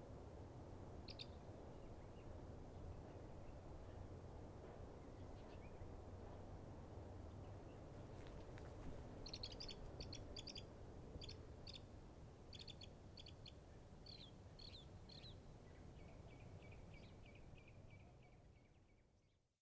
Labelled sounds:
Arabian Green Bee-eater (Merops cyanophrys)